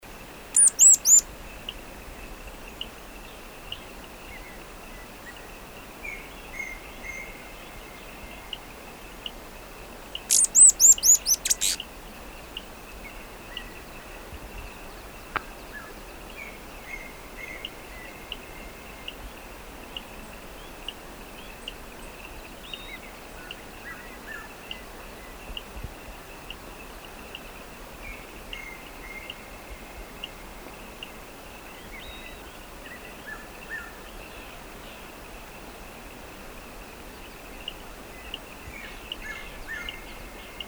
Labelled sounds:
Viridian Metaltail (Metallura williami)
- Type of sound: call, song
- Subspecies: primolina
- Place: Sangay National Park, Morona-Santiago, Ecuador
- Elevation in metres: 3450
- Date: 2010-01-10 07:31
- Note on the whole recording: A couple of short songs and two calls at the end